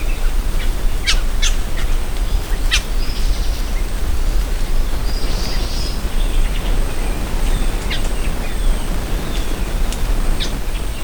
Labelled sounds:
Long-billed Bernieria (Bernieria madagascariensis)